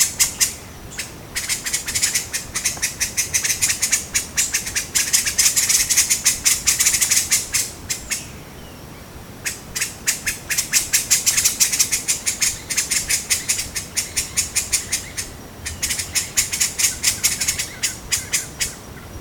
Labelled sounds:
Red-crowned Ant Tanager (Habia rubica)